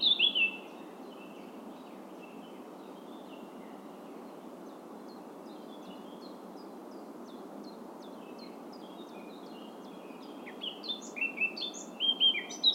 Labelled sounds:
Eurasian Blackcap (Sylvia atricapilla)
- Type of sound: song